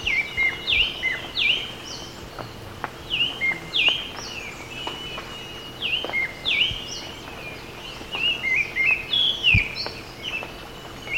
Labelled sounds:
Great Thrush (Turdus fuscater)